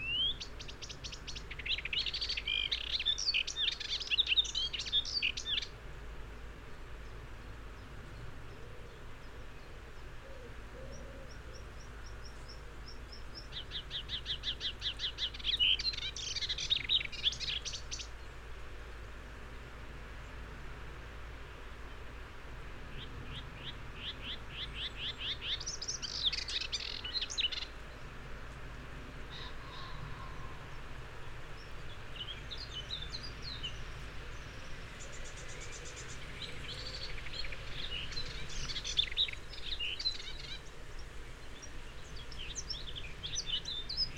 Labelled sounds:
Melodious Warbler (Hippolais polyglotta)
- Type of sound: song